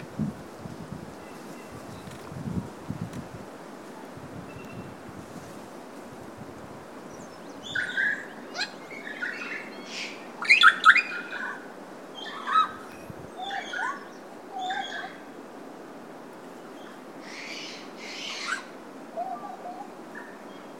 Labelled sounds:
New Zealand Kaka (Nestor meridionalis)